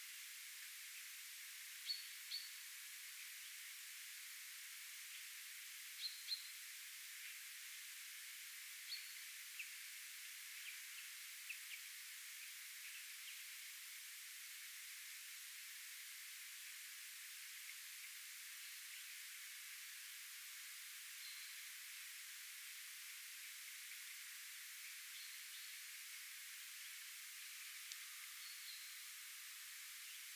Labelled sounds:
Common Chaffinch (Fringilla coelebs)